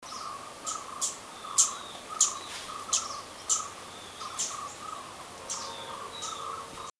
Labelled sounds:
Nilgiri Flowerpecker (Dicaeum concolor)
- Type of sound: flight call
- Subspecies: concolor
- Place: Munnar, Kerala, India
- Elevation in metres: 1500
- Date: 2006-02-12